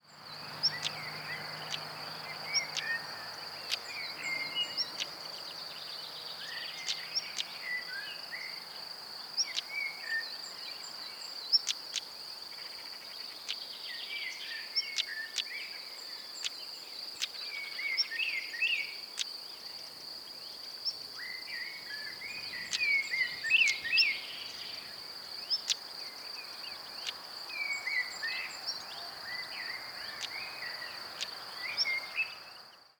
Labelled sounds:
European Stonechat (Saxicola rubicola)
- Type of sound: alarm call
- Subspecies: rubicola
- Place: Anterrieux, Cantal, Auvergne-Rhône-Alpes, France
- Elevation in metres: 1000
- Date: 2016-06-05 19:35
- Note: Same bird as XC333108. High-pass filtered (500Hz, 6dB)